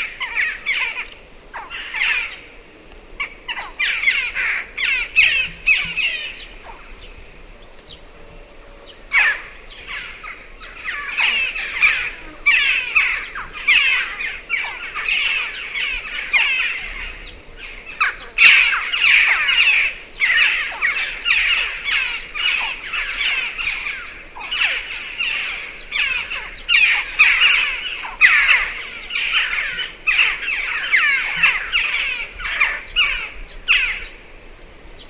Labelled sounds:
Western Jackdaw (Coloeus monedula)